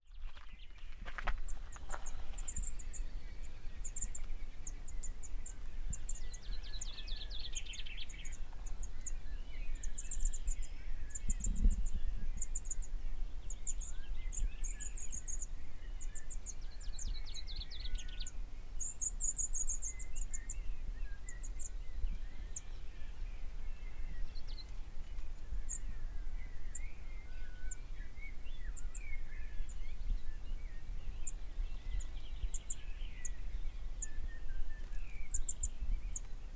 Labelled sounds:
Goldcrest (Regulus regulus)
- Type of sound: call
- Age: juvenile
- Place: Serreta, Azores, Portugal
- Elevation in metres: 380
- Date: 2022-07-26 17:00
- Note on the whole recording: Calls from several begging juveniles, following an adult in natural hedge of juniper amidst fields